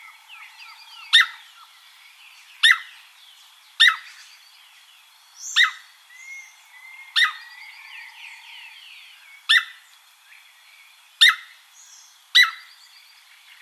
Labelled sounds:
Blue Manakin (Chiroxiphia caudata)
- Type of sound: call
- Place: Caraca Monastery, Minas Gerais, Brazil
- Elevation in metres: 800
- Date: 2016-09-21 07:00